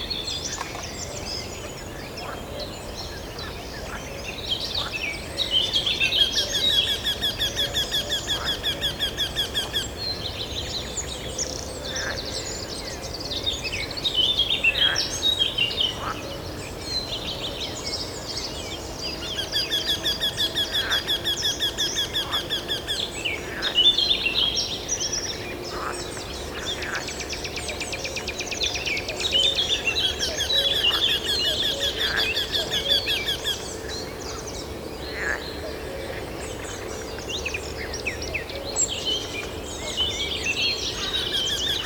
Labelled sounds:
Eurasian Wryneck (Jynx torquilla)
- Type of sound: song